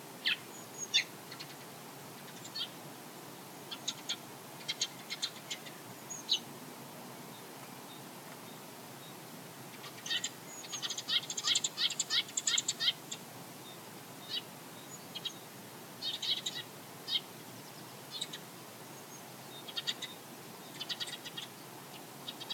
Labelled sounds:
Eurasian Tree Sparrow (Passer montanus)